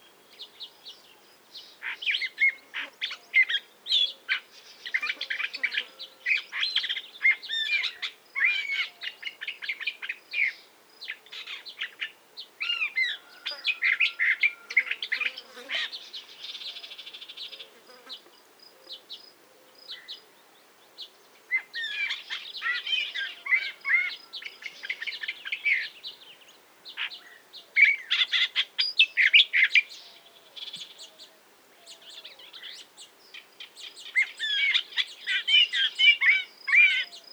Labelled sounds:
Crissal Thrasher (Toxostoma crissale)
- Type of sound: song